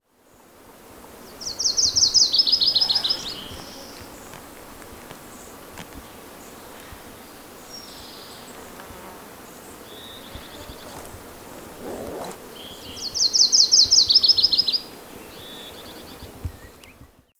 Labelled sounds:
Virginia's Warbler (Leiothlypis virginiae)
- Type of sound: song
- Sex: male
- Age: adult
- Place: Rose Canyon, Santa Catalina Mtns, Pima County, Arizona, United States
- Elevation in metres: 2100
- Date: 2022-06-01 07:26